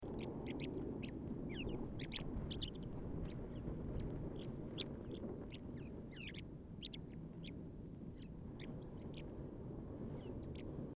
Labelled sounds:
Greater Short-toed Lark (Calandrella brachydactyla)
- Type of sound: flight call
- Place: Al Madinah Province, Saudi Arabia
- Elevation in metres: 40
- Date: 2018-09-15 06:30